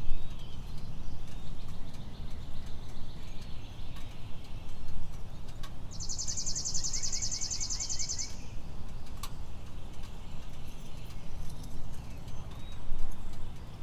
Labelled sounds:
Chipping Sparrow (Spizella passerina)
- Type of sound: song